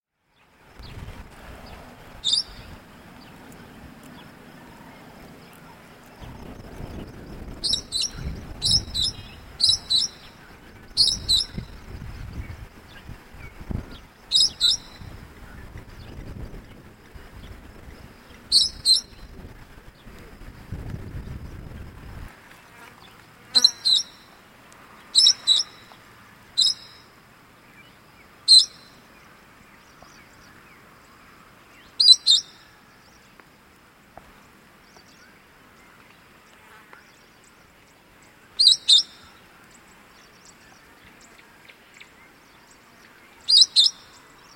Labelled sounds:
Meyer's Parrot (Poicephalus meyeri)
- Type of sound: call
- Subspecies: damarensis
- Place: Ngamiland South District, North West, Botswana
- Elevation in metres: 950
- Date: 2014-02-11 15:54